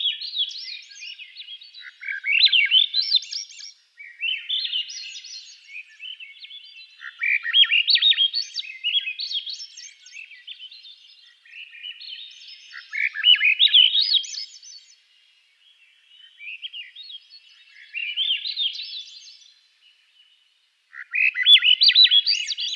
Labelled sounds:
Swainson's Thrush (Catharus ustulatus)
- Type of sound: song